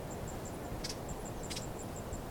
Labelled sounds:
Chiribiquete Emerald (Chlorostilbon olivaresi)
- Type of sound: call
- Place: Tepui, Puerto Santander, Amazonas, Colombia
- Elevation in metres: 300
- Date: 2019-08-18 12:00